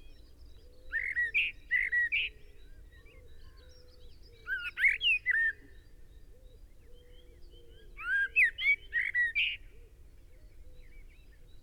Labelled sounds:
Common Blackbird (Turdus merula)
- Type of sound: song